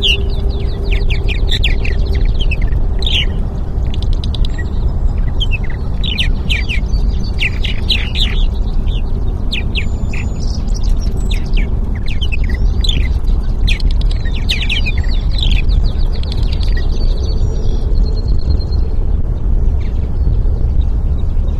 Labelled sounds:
Purple Martin (Progne subis)